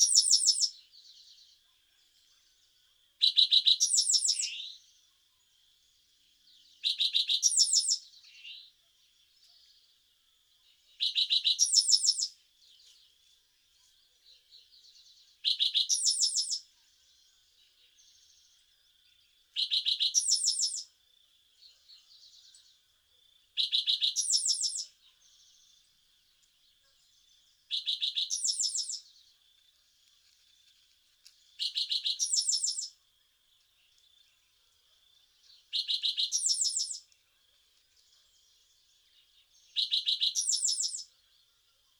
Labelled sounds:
Spotted Towhee (Pipilo maculatus)